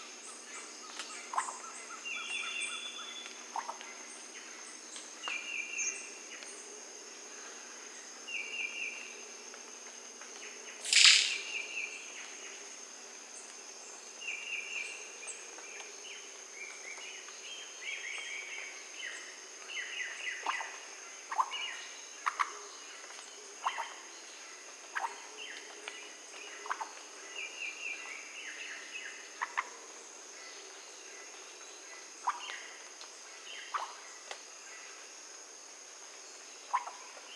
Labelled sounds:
Chestnut-headed Oropendola (Psarocolius wagleri)
- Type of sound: call, song
- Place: Pipeline Road, Colon, Panama
- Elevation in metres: 50
- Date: 2009-03-24 06:40